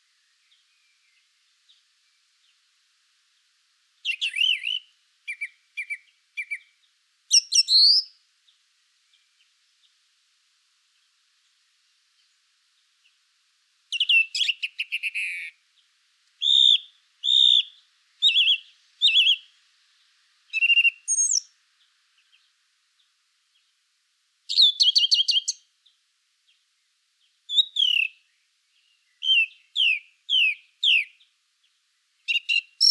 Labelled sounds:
Song Thrush (Turdus philomelos)
- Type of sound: song